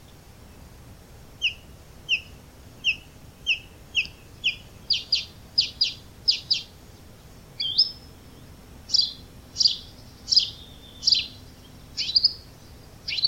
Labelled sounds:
Marsh Warbler (Acrocephalus palustris)
- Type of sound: song